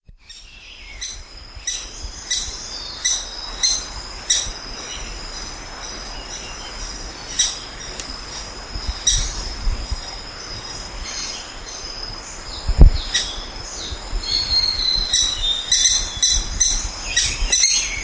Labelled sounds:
Maroon Woodpecker (Blythipicus rubiginosus)
- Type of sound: call
- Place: Khura Buri, Phang-nga, Thailand
- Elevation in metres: 360
- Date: 2012-11-28 07:30